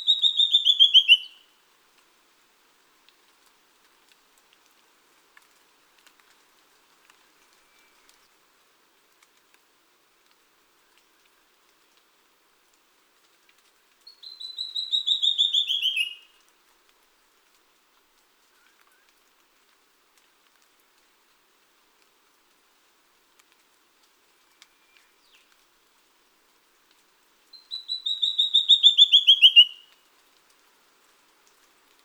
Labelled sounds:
Rufous Scrubbird (Atrichornis rufescens)
- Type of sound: song